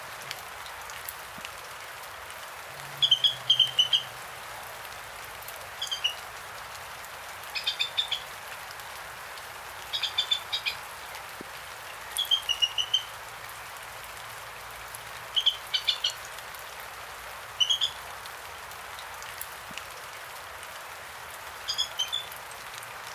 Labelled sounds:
Virginia Rail (Rallus limicola)
- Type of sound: call
- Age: adult
- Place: Swan Lake, Victoria, Vancouver Island, BC, Canada
- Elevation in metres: 10
- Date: 2021-11-13 15:30
- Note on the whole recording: Natural vocalizations from single individual located about 3 meters away in dense bushes along side of flooded grasslands. Individual is calling continuously for almost ten minutes, with brief movements barely visible in the bushes. Heavy rain during this recording: Audacity noise reduction set for modest noise reduction=4 dB, sensitivity=6.0, and frequency smoothing=3 bands to diminish the noise of rain on nearby bushes. Original wav recording is available, if requested